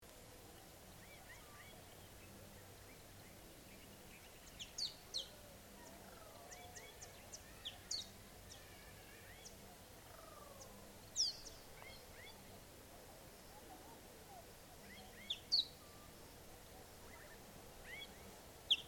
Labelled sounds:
Scarlet-chested Sunbird (Chalcomitra senegalensis)
- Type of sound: song
- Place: Makoko Language School, near Musoma, Tanzania
- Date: 2007-04-15